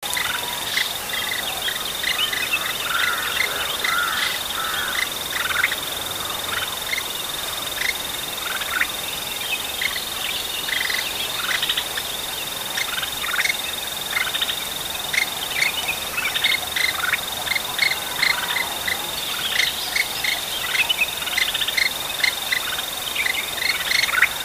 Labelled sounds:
Palani Laughingthrush (Montecincla fairbanki)
- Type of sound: call
- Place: Tea Plantations near Munnar, Kerala, India
- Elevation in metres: 1500
- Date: 2006-02-11 08:00